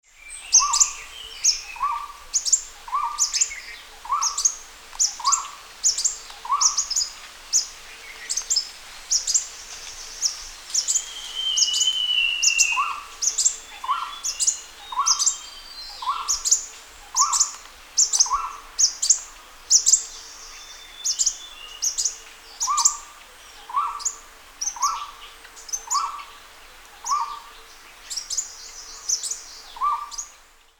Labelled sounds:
Green-tailed Sunbird (Aethopyga nipalensis)
- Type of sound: song
- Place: Mawphlang, India
- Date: 2007-04-08